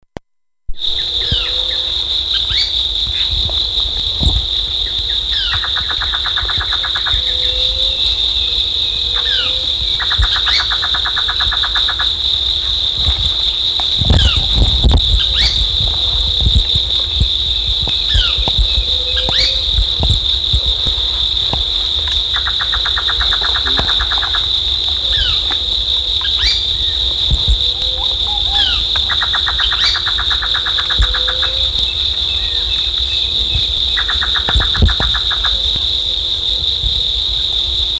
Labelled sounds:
Northern Slaty Antshrike (Thamnophilus punctatus)
- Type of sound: call
- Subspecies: huallagae
- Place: Quebrada Upaquihua (Tarapoto) San Martin, Peru
- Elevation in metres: 310